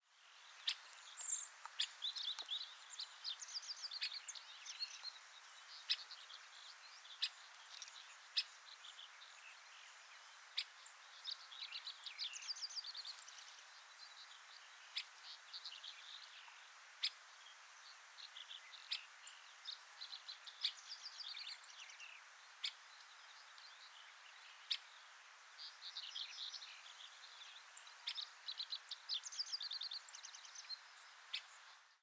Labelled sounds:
White-winged Woodpecker (Dendrocopos leucopterus)
- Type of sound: call
- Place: Dasht-Ijum, Muminobod, Khatlon Province, Tajikistan
- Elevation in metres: 2100
- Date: 2022-06-15 07:00